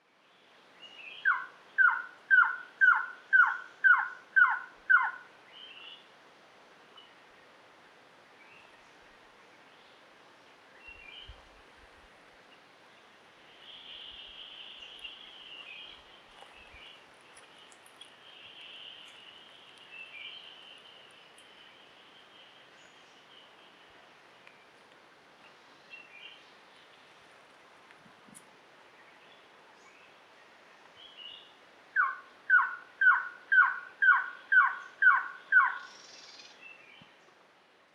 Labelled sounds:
Red-headed Trogon (Harpactes erythrocephalus)
- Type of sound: song
- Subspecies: intermedius
- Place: Phou Phamarn Rock View Point, Phou Hin Poun NPA, Khammouane, Laos
- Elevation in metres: 480
- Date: 2022-02-28 07:30
- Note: Not seen (unfortunately - this would have been my first Red-headed Trogon), singing at start and towards end (0:31) of the recording